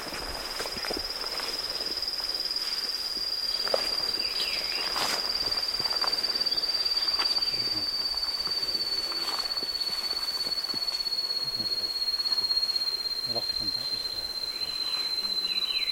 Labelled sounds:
Yellow-bellied Bush Warbler (Horornis acanthizoides)
- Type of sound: call, song
- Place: Foping Nature Reserve, Qinling Mountains, Shaanxi, China
- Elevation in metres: 1600
- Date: 2015-05-27 09:30